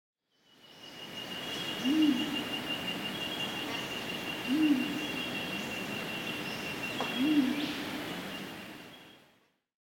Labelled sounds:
White-headed Pigeon (Columba leucomela)
- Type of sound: call
- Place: Way Way, New South Wales, Australia
- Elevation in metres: 130
- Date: 2013-07-10 09:30